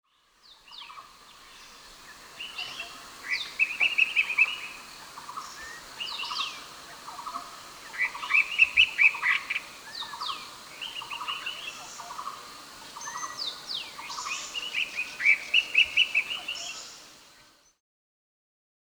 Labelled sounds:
Flavescent Bulbul (Pycnonotus flavescens)
- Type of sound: song
- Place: Deo Nui San, Vietnam
- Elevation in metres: 1300